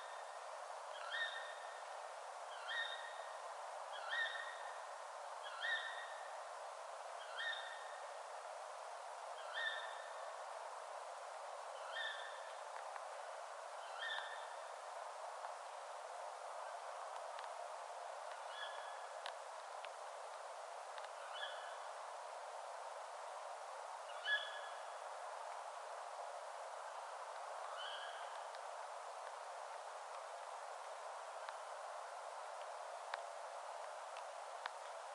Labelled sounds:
Tawny Owl (Strix aluco)
- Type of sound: call